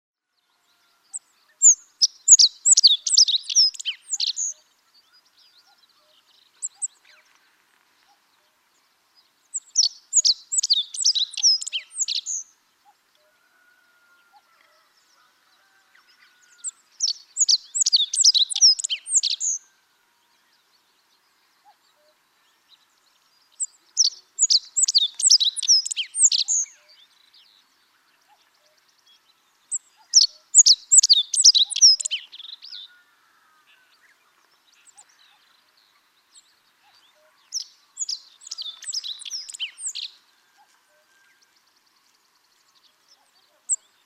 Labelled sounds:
Godlewski's Bunting (Emberiza godlewskii)
- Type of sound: song
- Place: Dry mountains around Xining, Qinghai, China
- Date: 2019-07-05 07:00